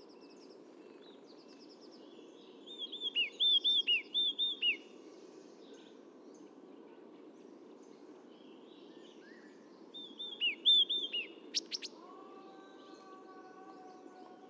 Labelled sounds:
Yellow-cheeked Tit (Machlolophus spilonotus)
- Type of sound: song